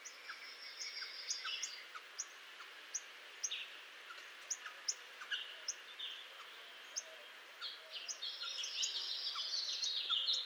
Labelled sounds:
Northern Cardinal (Cardinalis cardinalis)
- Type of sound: call